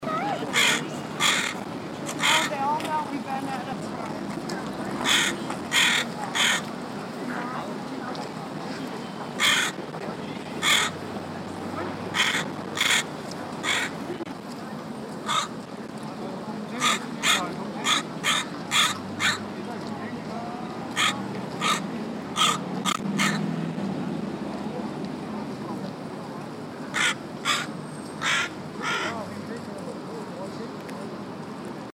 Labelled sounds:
American Crow (Corvus brachyrhynchos)
- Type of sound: song
- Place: Stikine Region (near Skagway), Skagway, Alaska, United States
- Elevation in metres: 440
- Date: 2018-05-29 13:00
- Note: There were people around. But of course that is where the crows are found